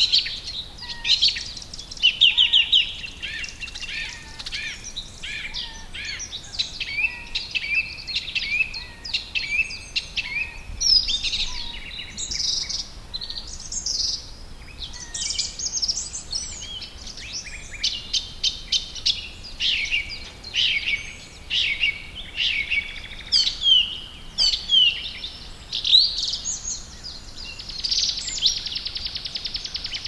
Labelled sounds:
Song Thrush (Turdus philomelos)
- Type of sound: song